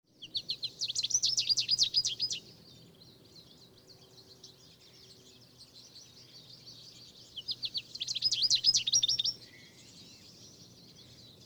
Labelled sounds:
American Goldfinch (Spinus tristis)
- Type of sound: song
- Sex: male
- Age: adult
- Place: Vancouver, British Columbia, Canada
- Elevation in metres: 50
- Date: 1989-04-23 07:30
- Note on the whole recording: Two Sennheiser mics. with Marantz cassette recorder